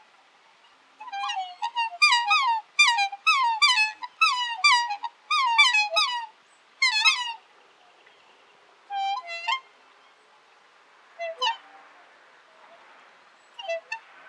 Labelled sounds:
Black Swan (Cygnus atratus)
- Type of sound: call
- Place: Trappes, Yvelines, Île-de-France, France
- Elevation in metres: 160
- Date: 2020-09-26 07:30
- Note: Feral population, now considered as belonging to French avifauna